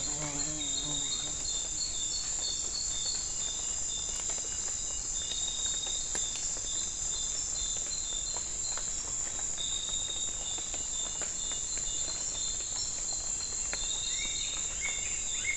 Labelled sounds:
Bar-bellied Woodcreeper (Hylexetastes stresemanni)
- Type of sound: song